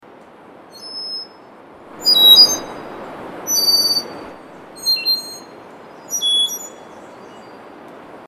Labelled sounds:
Andean Solitaire (Myadestes ralloides)
- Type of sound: song
- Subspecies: ralloides
- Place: Cock-of-the-rock Lodge, Peru
- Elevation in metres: 1400